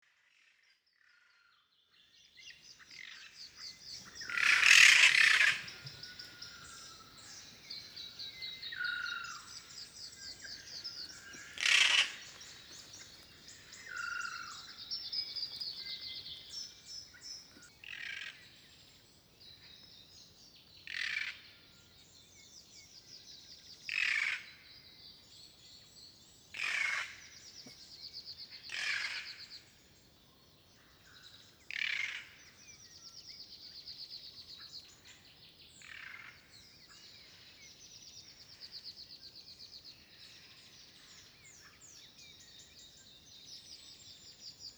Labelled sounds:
New Zealand Kaka (Nestor meridionalis)
- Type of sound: call
- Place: Benneydale, Waitomo District, Waikato, New Zealand
- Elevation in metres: 600
- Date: 2013-10-03 18:00